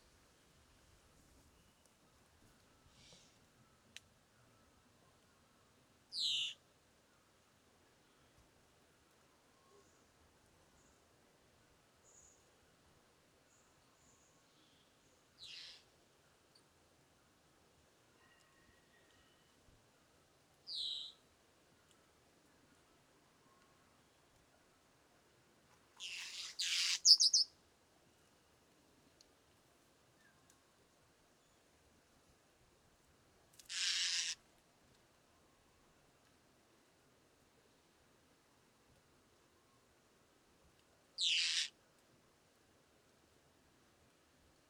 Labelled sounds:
Spotted Forktail (Enicurus maculatus)
- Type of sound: call